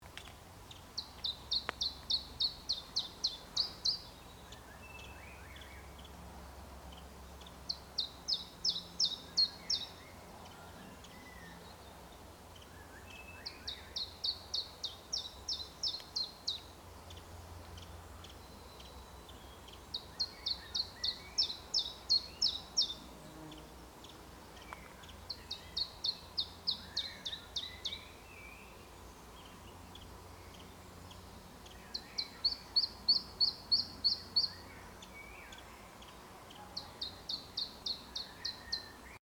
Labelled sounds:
Iberian Chiffchaff (Phylloscopus ibericus)
- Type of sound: song
- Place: Wirral (near Thurstaston), Merseyside, England, United Kingdom
- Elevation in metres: 70
- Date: 2018-06-13 11:00